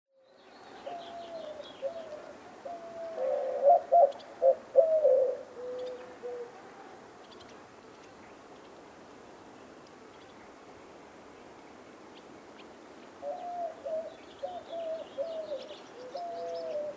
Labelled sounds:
White-winged Dove (Zenaida asiatica)
- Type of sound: song
- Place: Post Rd Park, Marathon, Brewster County, Texas, United States
- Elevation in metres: 1200
- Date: 2012-04-05 13:26